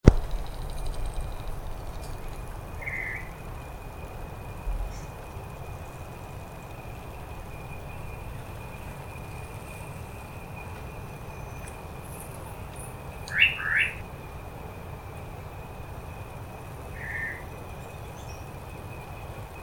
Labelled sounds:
Finsch's Rufous Thrush (Stizorhina finschi)
- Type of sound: call
- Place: Tiwai Island Wildlife Sanctuary, Sierra Leone
- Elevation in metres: 130
- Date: 2022-12-06 08:30